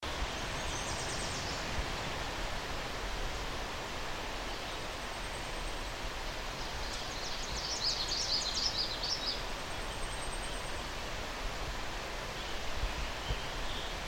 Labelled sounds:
Blackpoll Warbler (Setophaga striata)
- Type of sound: song
- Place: Ten Mile River Scout Reservation, Narrowsburg, Tusten, New York, United States
- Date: 2014-05-19 06:10